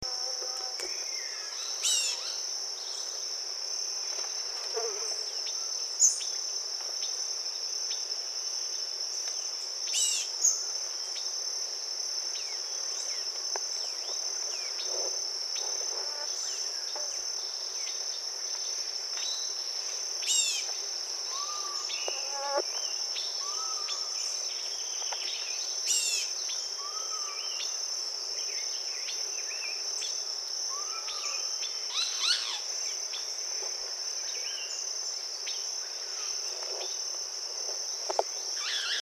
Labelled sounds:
Bay-headed Tanager (Tangara gyrola)
- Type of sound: song
- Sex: male
- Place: Parauapebas, Para, Brazil
- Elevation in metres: 240
- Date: 2012-04-05 10:30